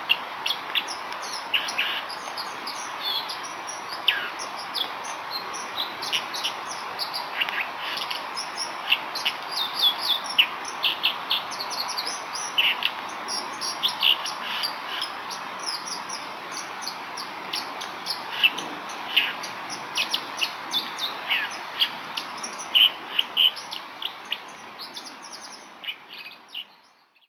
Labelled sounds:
White-throated Dipper (Cinclus cinclus)
- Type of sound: song